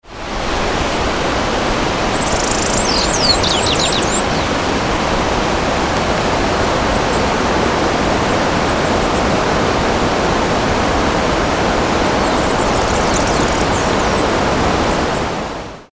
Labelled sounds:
Grey-eared Brushfinch (Atlapetes melanolaemus)
- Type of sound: call, duet
- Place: below Sina, Puno, Peru
- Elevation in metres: 2750
- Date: 2011-05-04 5:45